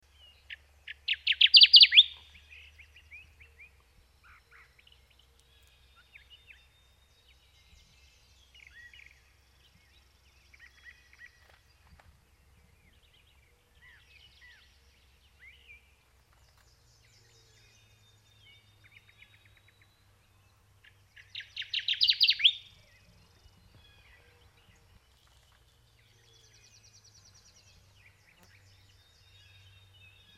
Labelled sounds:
Kirtland's Warbler (Setophaga kirtlandii)
- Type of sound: song
- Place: Stephan Bridge Road, Crawford Co., Michigan, United States
- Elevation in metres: 370
- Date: 2010-06-14 06:00
- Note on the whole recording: singing from low (1m) in a Jack Pine